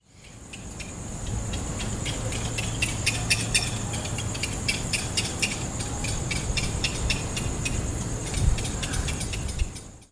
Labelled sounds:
Nankeen Night Heron (Nycticorax caledonicus)
- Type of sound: begging call
- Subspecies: manillensis
- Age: juvenile
- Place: Kota Kinabalu, Sabah, Malaysia
- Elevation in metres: 0
- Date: 2022-08-24 16:30
- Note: many of them nesting